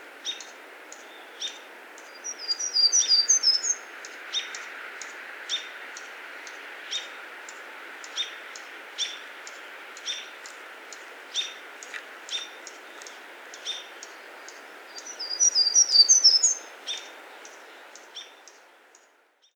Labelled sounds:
Hermit Warbler (Setophaga occidentalis)
- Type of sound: song